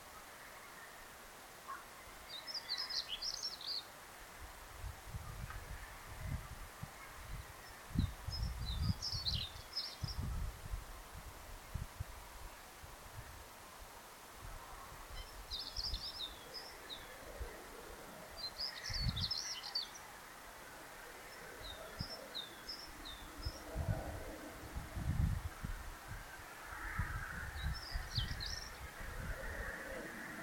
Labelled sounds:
European Stonechat (Saxicola rubicola)
- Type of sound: song
- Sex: male
- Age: adult
- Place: Marianów, Powiat warszawski zachodni, Mazowieckie, Poland
- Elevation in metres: 90
- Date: 2023-04-22 12:30
- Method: in the hand